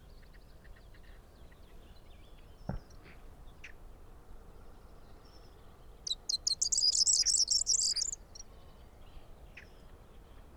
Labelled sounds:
Corn Bunting (Emberiza calandra)
- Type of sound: song